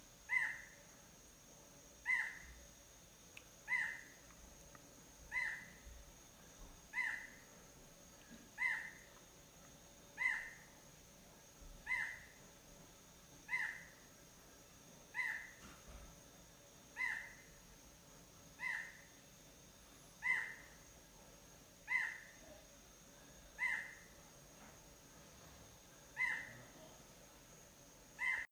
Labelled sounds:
Barred Forest Falcon (Micrastur ruficollis)
- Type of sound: call
- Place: Canopy Tower, Panama
- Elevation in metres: 190
- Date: 2017-03-20 15:00